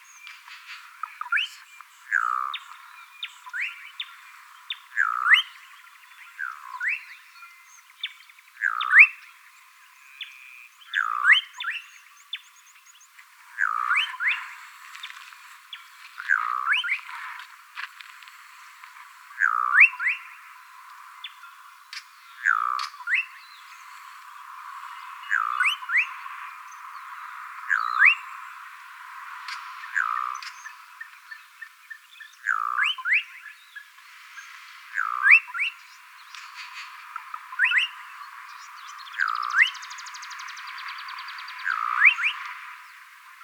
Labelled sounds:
Slate-colored Boubou (Laniarius funebris)
- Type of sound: call, song
- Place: Sajiloni (near Kajiado), Central, Kajiado County, Kenya
- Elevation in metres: 1700
- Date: 2022-04-18 10:00
- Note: song and harsh calls, in background song of Grey Wren-Warbler and from 0:38 song of Banded Parisoma (same bird as in XC753437). Thanks to James Bradley for spotting the original confusion of two recordings